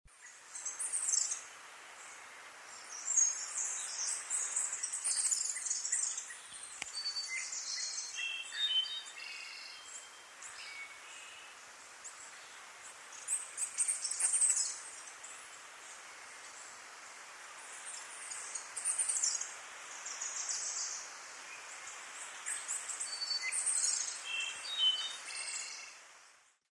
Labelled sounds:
Common Bush Tanager (Chlorospingus flavopectus)
- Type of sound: song
- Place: Selva Negra, Nicaragua
- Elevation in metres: 0